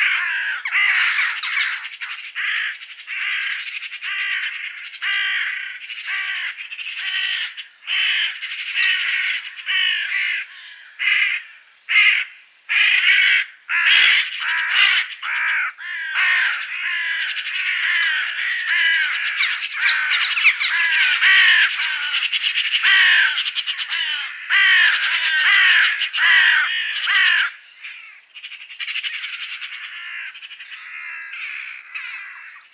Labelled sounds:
Eurasian Magpie (Pica pica)
- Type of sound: alarm call